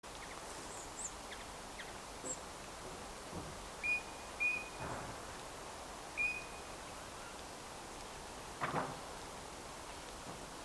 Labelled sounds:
Eurasian Bullfinch (Pyrrhula pyrrhula)
- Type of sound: call
- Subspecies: ssp
- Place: Viktoriya, gorod Cheboksary, Chuvashia, Russian Federation
- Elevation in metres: 120
- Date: 2016-10-21 10:00